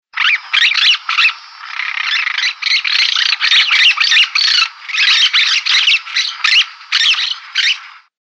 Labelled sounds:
Cliff Parakeet (Myiopsitta luchsi)
- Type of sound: song
- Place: Wirkini, Cochabamba, Bolivia
- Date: 2000-09-24